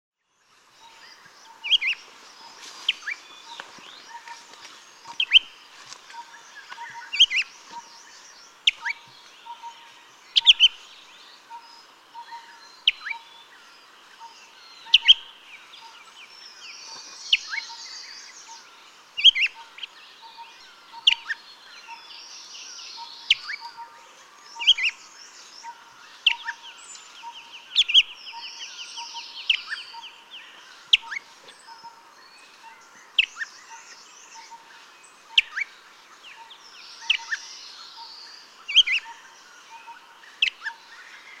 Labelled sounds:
Striated Bulbul (Alcurus striatus)
- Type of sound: song
- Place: Eagle Nest, Lama camp area, Arrunachal Pradesh, India
- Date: 2018-03-30 06:30